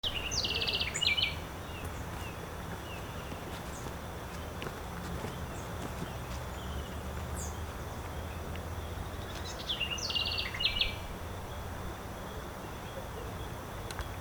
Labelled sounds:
House Wren (Troglodytes aedon)
- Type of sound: song
- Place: Ecoparque los Alcazares, Manizales, Caldas, Colombia
- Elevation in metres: 2000
- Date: 2017-11-10 11:00